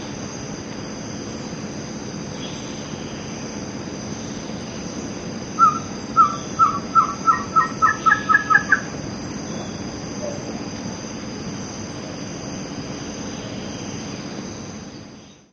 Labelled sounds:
Blackish-grey Antshrike (Thamnophilus nigrocinereus)
- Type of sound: song